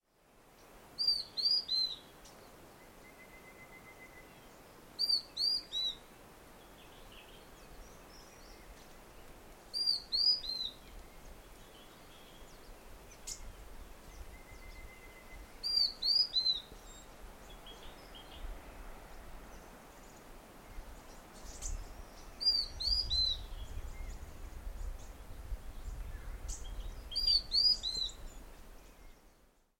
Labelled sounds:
Brown-throated Fulvetta (Fulvetta ludlowi)
- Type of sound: song
- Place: Eagle Nest pass, India
- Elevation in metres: 2700
- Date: 2015-04-06 10:30
- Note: Just on the Lama side of EagleNest pass. Very close to path with small mixed flock of sunbird, tits etc nearby